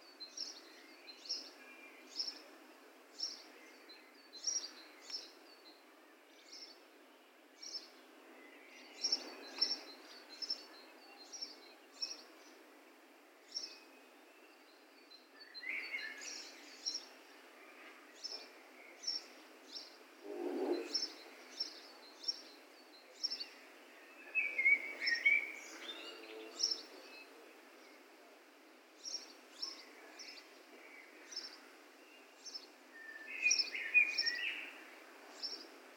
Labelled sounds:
House Sparrow (Passer domesticus)